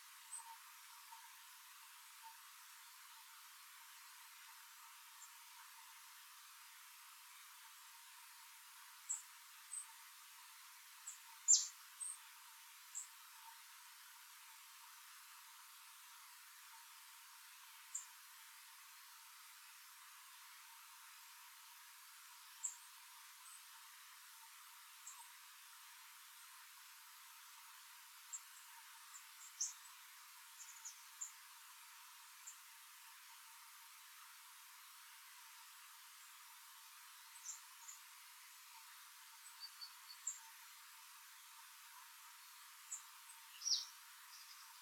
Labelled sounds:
Marsh Tit (Poecile palustris)
- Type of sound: call